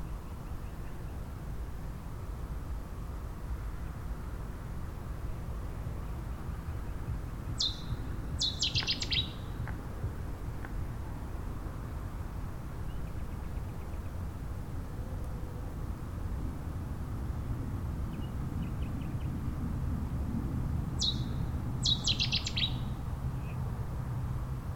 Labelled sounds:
Cetti's Warbler (Cettia cetti)
- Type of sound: song